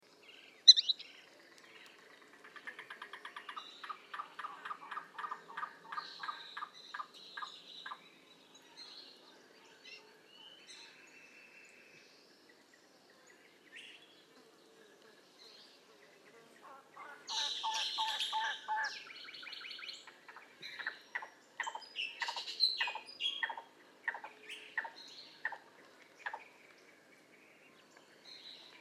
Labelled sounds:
Yellow-billed Cuckoo (Coccyzus americanus)
- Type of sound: call
- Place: Arroyo Uvalama, Álamos, Sonora, Mexico
- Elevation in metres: 400
- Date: 2019-07-27 06:39
- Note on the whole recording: two types of calls; a.k.a. C. a. occidentalis